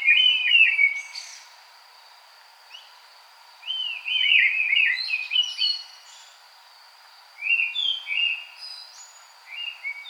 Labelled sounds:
Grey-winged Blackbird (Turdus boulboul)
- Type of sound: dawn song